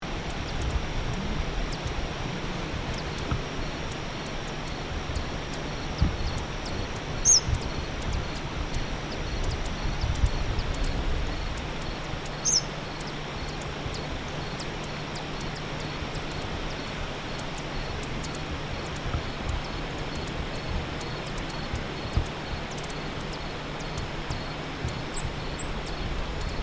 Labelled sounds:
Rufous-crested Coquette (Lophornis delattrei)
- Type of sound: call
- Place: El Valle de Anton, Cocle, Panama
- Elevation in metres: 600
- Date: 2007-01-07 4:00
- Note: A male filmed at very close range